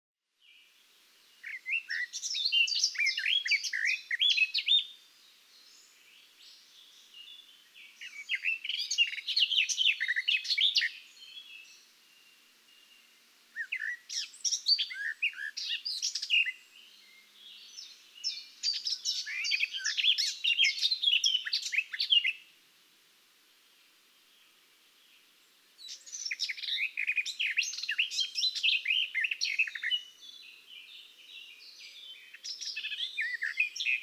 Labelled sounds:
Garden Warbler (Sylvia borin)
- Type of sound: song
- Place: Boortmeerbeek, Vlaams-Brabant, Vlaanderen, Belgium
- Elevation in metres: 10
- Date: 2017-07-16 7:00